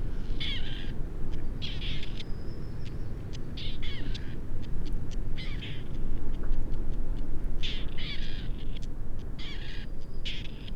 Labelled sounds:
Grey Partridge (Perdix perdix)